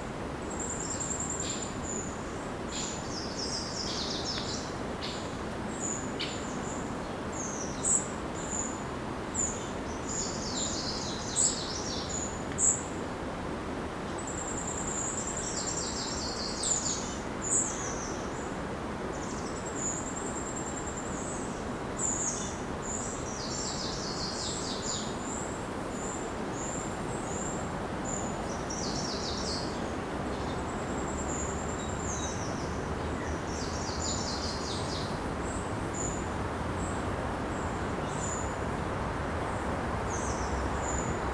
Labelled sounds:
Eurasian Wryneck (Jynx torquilla)
- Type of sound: begging call